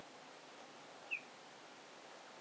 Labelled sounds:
Ortolan Bunting (Emberiza hortulana)
- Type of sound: call
- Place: Ida Gerhard, Netherlands
- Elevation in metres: 10
- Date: 2021-09-19 05:25